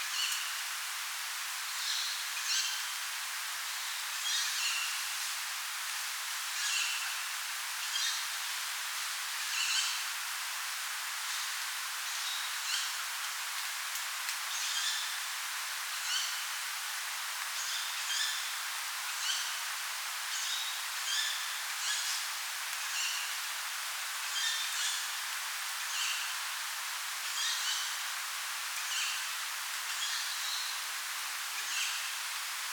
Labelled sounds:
Tawny Owl (Strix aluco)
- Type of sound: begging call